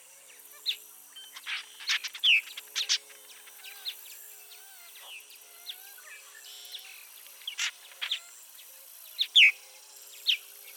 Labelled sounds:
Purple Martin (Progne subis)
- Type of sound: call